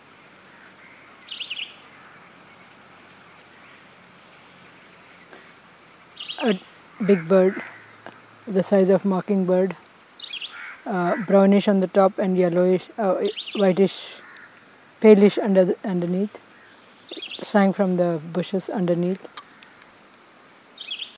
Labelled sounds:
Sombre Greenbul (Andropadus importunus)
- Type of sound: song